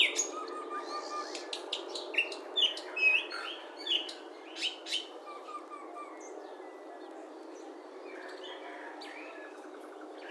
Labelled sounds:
Blue Mockingbird (Melanotis caerulescens)
- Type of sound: song